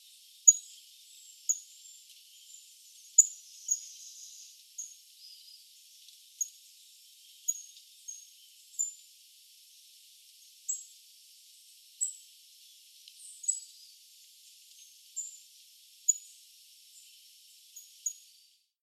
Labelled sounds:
Black-chinned Mountain Tanager (Anisognathus notabilis)
- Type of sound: call
- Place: Un Poco del Choco, Pichincha, Ecuador
- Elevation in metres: 1700
- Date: 2015-02-09 09:00